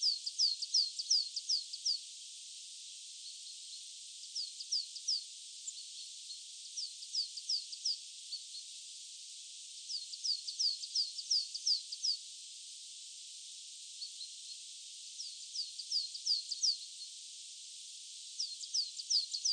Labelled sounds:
Coal Tit (Periparus ater)
- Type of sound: song